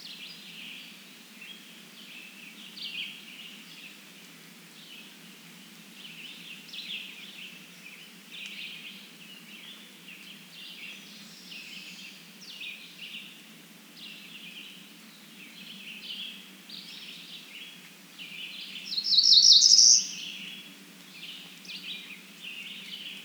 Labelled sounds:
Cerulean Warbler (Setophaga cerulea)
- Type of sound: song